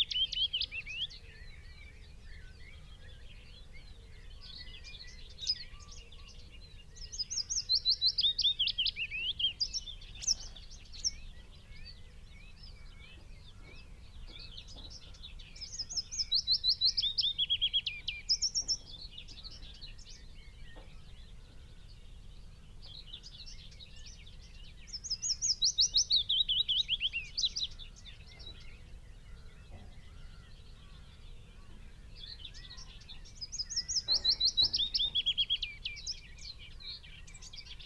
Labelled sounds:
Willow Warbler (Phylloscopus trochilus)
- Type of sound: song